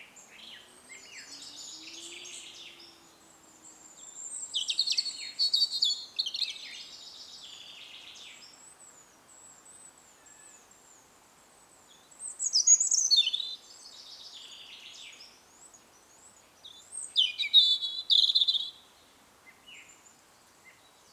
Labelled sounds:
European Robin (Erithacus rubecula)
- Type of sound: song